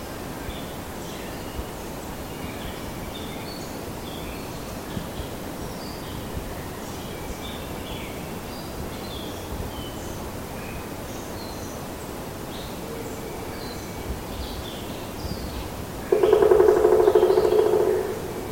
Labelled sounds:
Pileated Woodpecker (Dryocopus pileatus)
- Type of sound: drumming